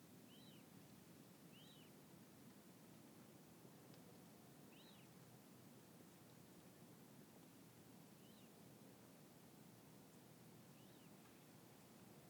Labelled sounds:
Caspian Tern (Hydroprogne caspia)
- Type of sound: flight call
- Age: juvenile
- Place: Arcata, Humboldt County, California, United States
- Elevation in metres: 10
- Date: 2015-09-11 05:16